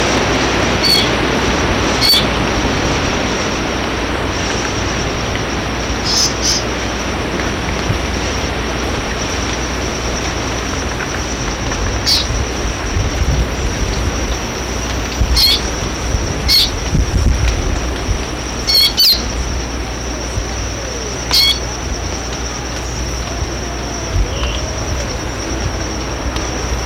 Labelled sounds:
Grey-brown White-eye (Zosterops ponapensis)
- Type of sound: call
- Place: Nanalaud, Pohnpei, Micronesia
- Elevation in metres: 700
- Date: 2010-05-09 13:30
- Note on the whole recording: group encountered in forest, singing naturally